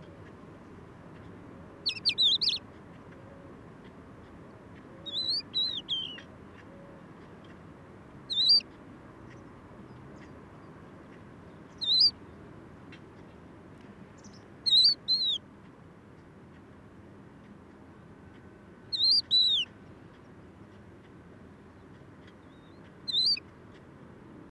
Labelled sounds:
Crested Lark (Galerida cristata)
- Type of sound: song